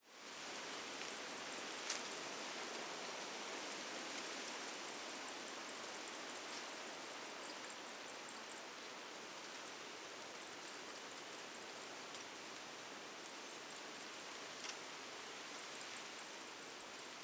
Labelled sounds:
Red Fody (Foudia madagascariensis)
- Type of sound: song
- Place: Bébour, Saint-Benoît, France
- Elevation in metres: 1400
- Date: 2017-10-09 10:45